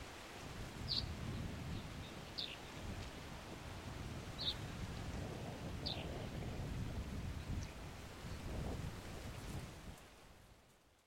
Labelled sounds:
Chestnut-backed Sparrow-Lark (Eremopterix leucotis)
- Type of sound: song
- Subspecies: melanocephalus
- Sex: male
- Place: Parc du W, Tillabéri Region, Niger
- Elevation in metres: 200
- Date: 2018-12-12 11:00
- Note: One male singing from the top of a bare tree, as the harmattan blows